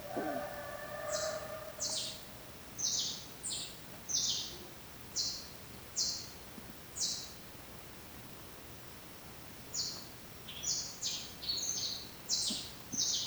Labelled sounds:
Saffron Finch (Sicalis flaveola)
- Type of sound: dawn song
- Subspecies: pelzelni
- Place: Caxambu, Minas Gerais, Brazil
- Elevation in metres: 900
- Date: 2023-02-23 03:25